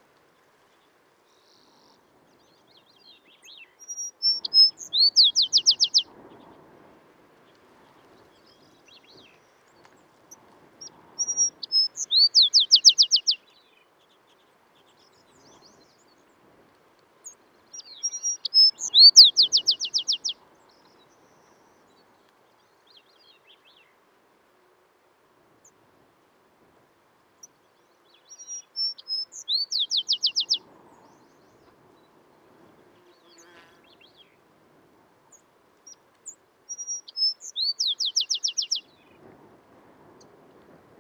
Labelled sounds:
American Tree Sparrow (Spizelloides arborea)
- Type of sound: song